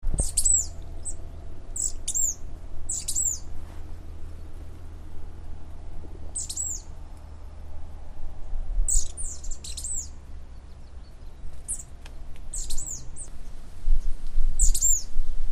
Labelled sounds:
Unstreaked Tit-Tyrant (Uromyias agraphia)
- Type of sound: call
- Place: Carpish Tunnel, near Huanuco, Peru
- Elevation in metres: 2000
- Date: 2013-06-26 9:45